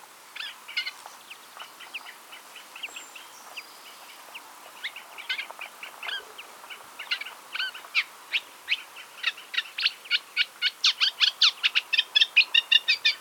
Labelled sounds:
Eurasian Reed Warbler (Acrocephalus scirpaceus)
- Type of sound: song